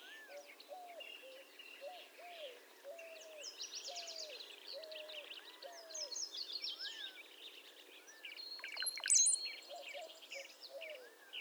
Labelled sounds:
Brown-headed Cowbird (Molothrus ater)